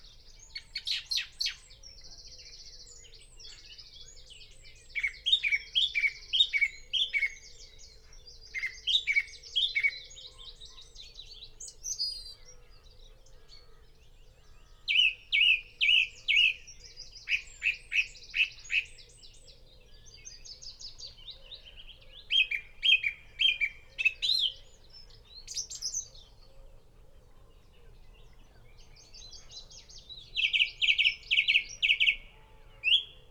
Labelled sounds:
Song Thrush (Turdus philomelos)
- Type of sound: song